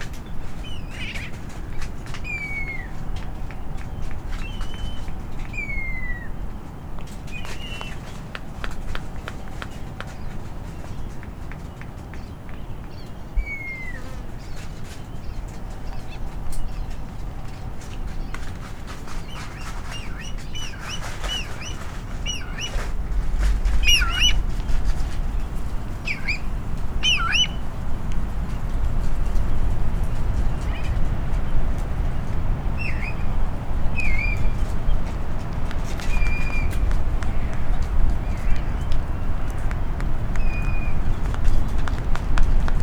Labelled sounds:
Bristle-thighed Curlew (Numenius tahitiensis)
- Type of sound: call, flight call
- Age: adult
- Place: Catchment Seep, Sand Island, Midway Atoll, United States
- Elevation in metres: 0
- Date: 2022-07-13 20:30